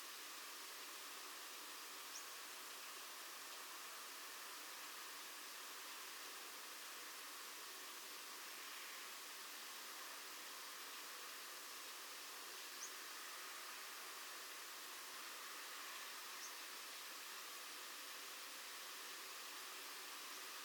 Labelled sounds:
Black Redstart (Phoenicurus ochruros)
- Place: Plaça Vila VNG - Catalunya, Spain
- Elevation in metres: 20
- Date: 2021-12-21 05:41
- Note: NocMig in the Catalan coast. Really do not know if this a static call or a NFC